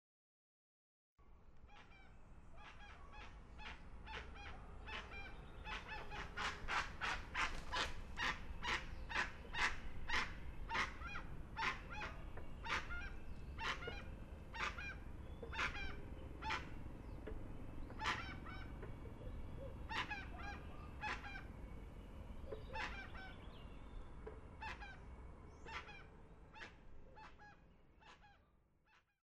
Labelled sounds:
Dusky-legged Guan (Penelope obscura)
- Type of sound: call
- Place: APA Capivari Monos, São Paulo, SP, Brazil
- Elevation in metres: 760
- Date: 2009-06-10 08:00